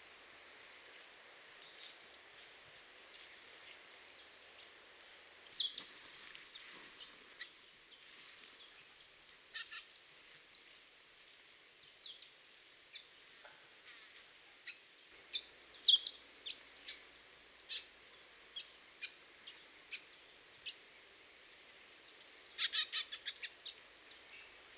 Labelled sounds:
Hume's Leaf Warbler (Phylloscopus humei)
- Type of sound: song